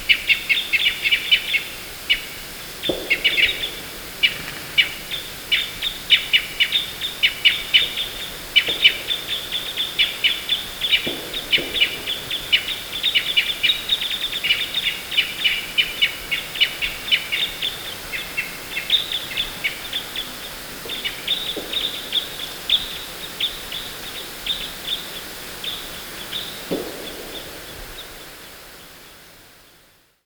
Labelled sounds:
Red Crossbill (Loxia curvirostra)